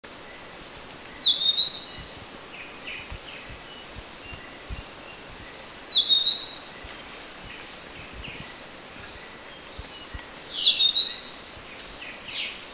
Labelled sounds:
Grey-headed Canary-flycatcher (Culicicapa ceylonensis)
- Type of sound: song
- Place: Doi Lang West Slope, Doi Pha Hom Pok National Park, Fang, Chiang Mai, Thailand
- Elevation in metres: 1700
- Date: 2014-02-26 09:00
- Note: One in middle storey on evergreen slope at 1600-1700m